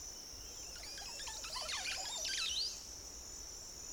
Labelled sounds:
Montezuma Oropendola (Psarocolius montezuma)
- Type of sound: song
- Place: TCU Research Station, Costa Rica
- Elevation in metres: 700
- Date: 2011-03-15 16:30
- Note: forest edge near colony